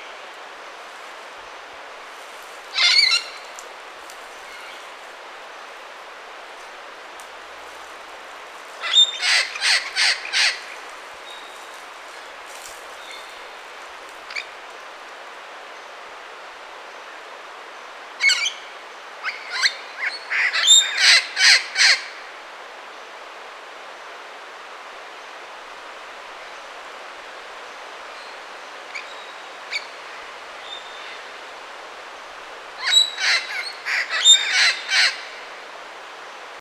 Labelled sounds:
Lilac-crowned Amazon (Amazona finschi)
- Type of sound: call